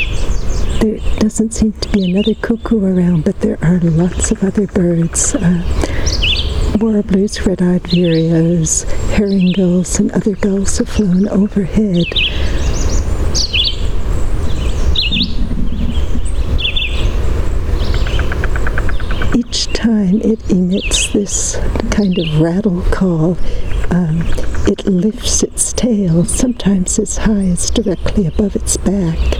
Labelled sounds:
Yellow-billed Cuckoo (Coccyzus americanus)
- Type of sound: call